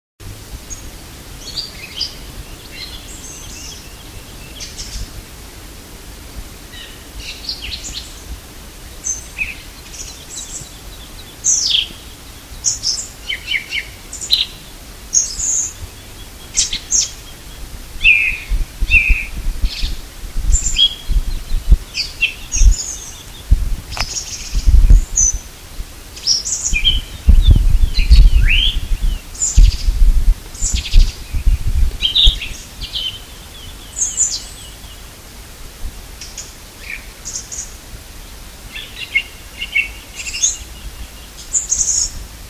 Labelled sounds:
Song Thrush (Turdus philomelos)
- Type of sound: song
- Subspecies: philomelos
- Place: Borovata gora, Strelcha, Pazardzhik Province, Bulgaria
- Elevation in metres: 480
- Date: 2015-03-02 16:42